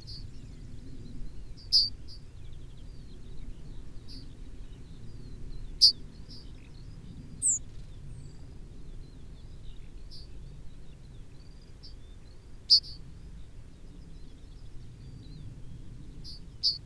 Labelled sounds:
Yellowhammer (Emberiza citrinella)
- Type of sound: call